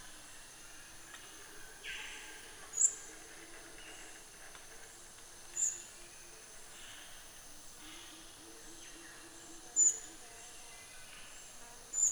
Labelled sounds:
Banggai Jungle Flycatcher (Cyornis pelingensis)
- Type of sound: call